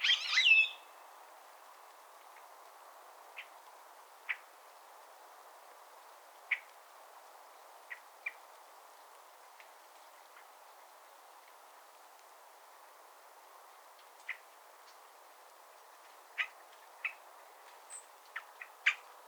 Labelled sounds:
Great-tailed Grackle (Quiscalus mexicanus)